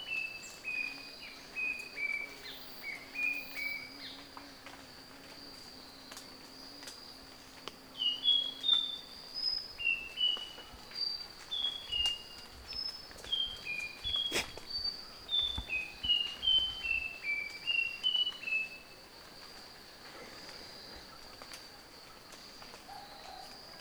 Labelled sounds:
Northern Nightingale-Wren (Microcerculus philomela)
- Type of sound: song